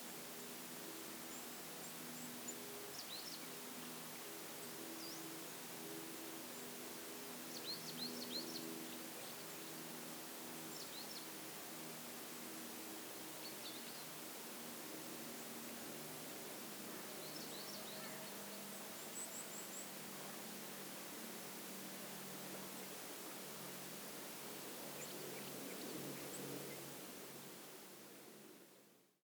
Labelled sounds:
Coal Tit (Periparus ater)
- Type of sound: call